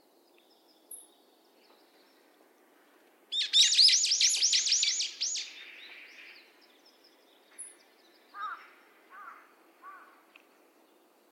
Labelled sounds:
Brown-eared Bulbul (Hypsipetes amaurotis)